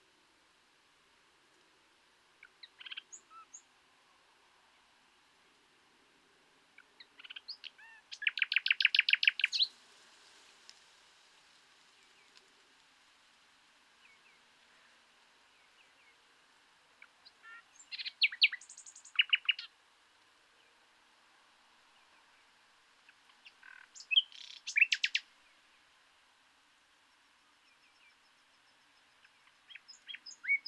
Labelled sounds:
Common Nightingale (Luscinia megarhynchos)
- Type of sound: song